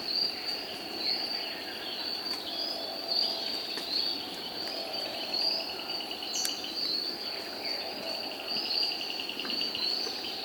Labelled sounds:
Rufous-breasted Leaftosser (Sclerurus scansor)
- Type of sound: song